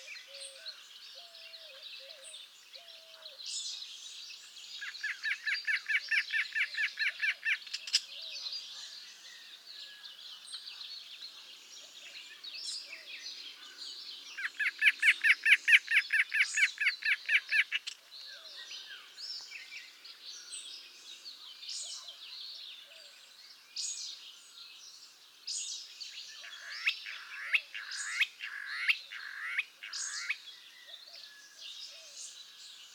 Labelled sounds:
Boucard's Wren (Campylorhynchus jocosus)
- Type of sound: song